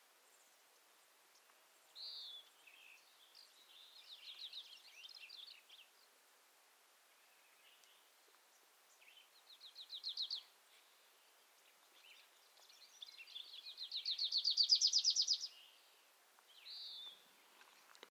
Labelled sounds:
Grace's Warbler (Setophaga graciae)